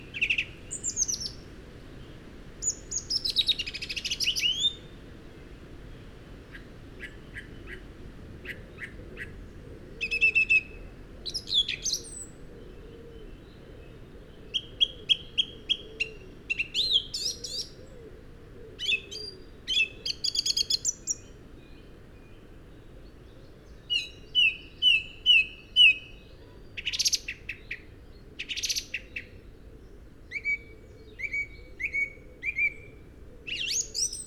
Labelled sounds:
Song Thrush (Turdus philomelos)
- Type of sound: song
- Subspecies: clarkei
- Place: Ryedale District, (near West Lutton), North Yorkshire, England, United Kingdom
- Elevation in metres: 100
- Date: 2019-04-08 06:25